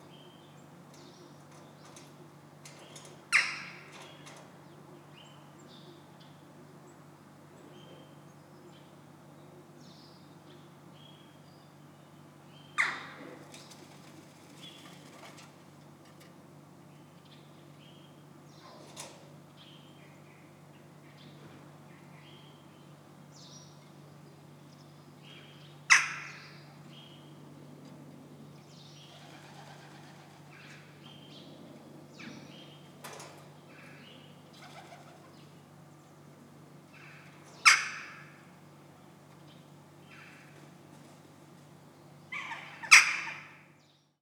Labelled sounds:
Western Jackdaw (Coloeus monedula)
- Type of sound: call